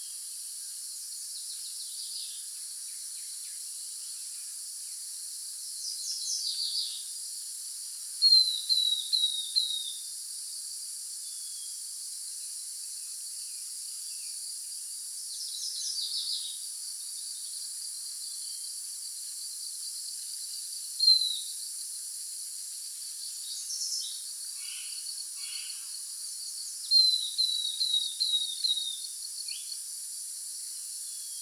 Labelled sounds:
Northern Beardless Tyrannulet (Camptostoma imberbe)